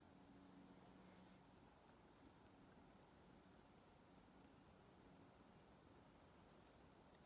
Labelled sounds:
European Robin (Erithacus rubecula)
- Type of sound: call
- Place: Lunsen (near Uppsala), Uppsala, Uppsala län, Sweden
- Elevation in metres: 60
- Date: 2021-07-23 04:54
- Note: Deep into a mixed forest with mainly spruces